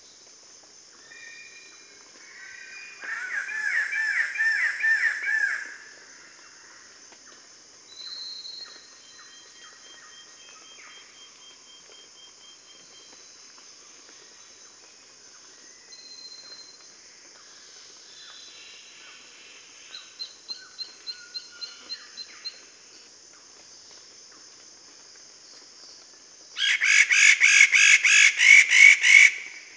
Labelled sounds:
Standardwing (Semioptera wallacii)
- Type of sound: song